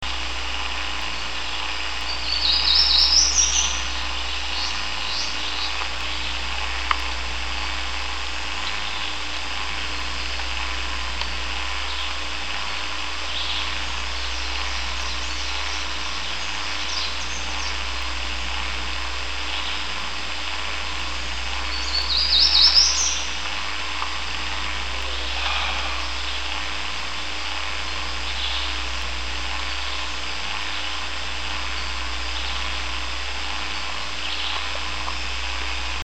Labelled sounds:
Golden-crowned Warbler (Basileuterus culicivorus)
- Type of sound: song
- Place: Engenho Cachoeira Linda, Barreiros, Pernambuco, Brazil
- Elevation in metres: 80
- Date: 2004-10-11 8:00